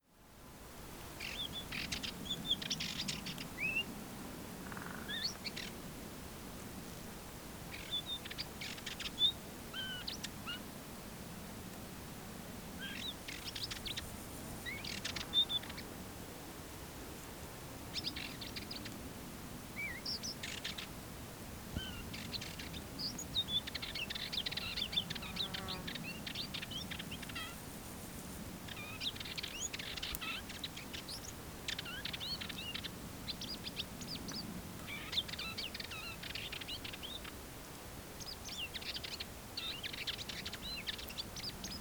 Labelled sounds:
Dartford Warbler (Curruca undata)
- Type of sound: song
- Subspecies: toni
- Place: Djebel Statir, Ouergech, Ghardimaou, Gouvernorat de Jendouba, Tunisia
- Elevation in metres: 1100
- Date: 2015-11-13 11:10